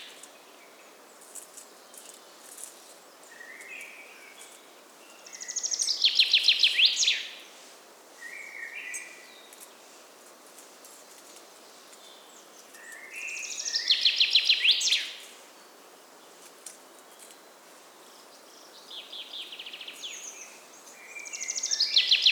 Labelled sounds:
Common Chaffinch (Fringilla coelebs)
- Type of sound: song